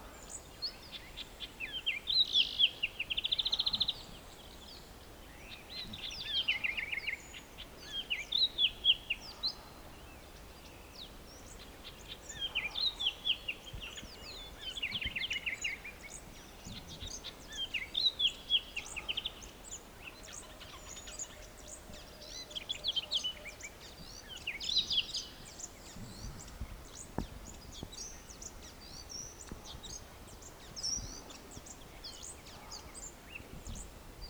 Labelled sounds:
Chestnut-vented Warbler (Curruca subcoerulea)
- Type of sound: call